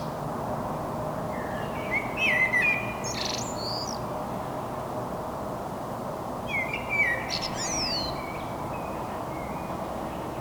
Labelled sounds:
Common Blackbird (Turdus merula)
- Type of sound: song